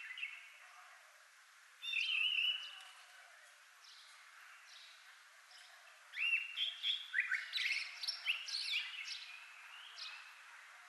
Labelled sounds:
Eurasian Tree Sparrow (Passer montanus)